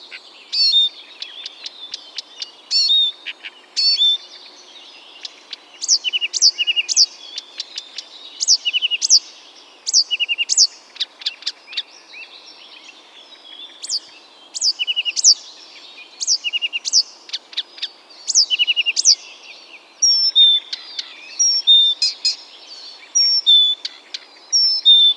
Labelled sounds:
Blyth's Reed Warbler (Acrocephalus dumetorum)
- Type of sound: song